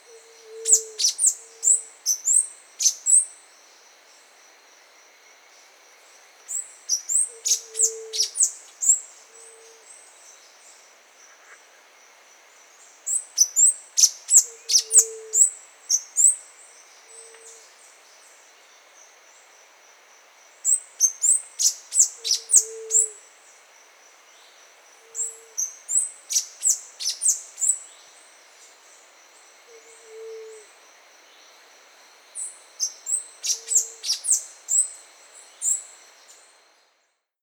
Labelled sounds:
Dusky-faced Tanager (Mitrospingus cassinii)
- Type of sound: call
- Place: Rio Claro, Doradal, Antioquia, Colombia
- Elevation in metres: 400
- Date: 2020-03-13 07:30